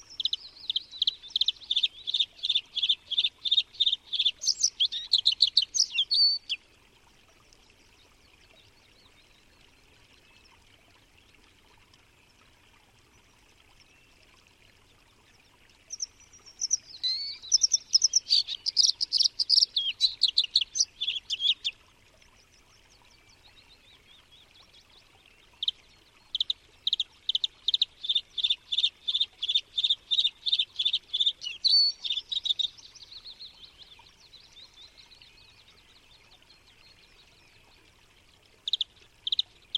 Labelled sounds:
Bluethroat (Luscinia svecica)
- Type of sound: song